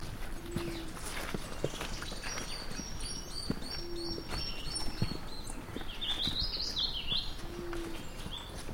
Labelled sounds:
Brown-capped Vireo (Vireo leucophrys)
- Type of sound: song
- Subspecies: josephae
- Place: Reserva El Tundo, Sozoranga, Loja, Ecuador
- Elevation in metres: 1700
- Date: 2020-02-07 09:53